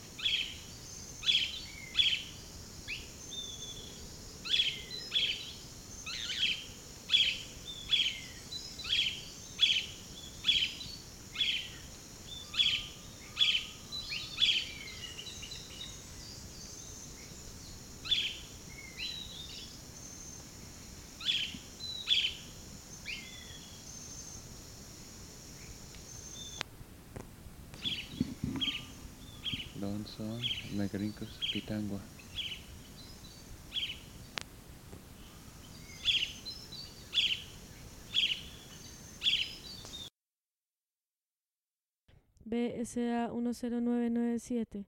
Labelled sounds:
Boat-billed Flycatcher (Megarynchus pitangua)